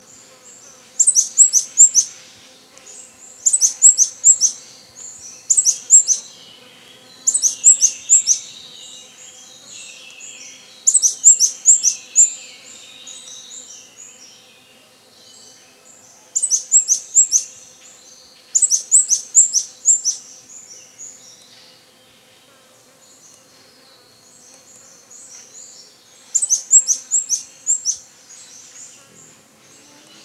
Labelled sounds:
White-bellied Emerald (Chlorestes candida)
- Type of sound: song
- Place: La Jungla, Los Tuxtlas, Vera Cruz, Mexico
- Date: 2003-04-06 07:15
- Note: ID certainty 90%. (Archiv. tape 161 side A track 33 seq. A)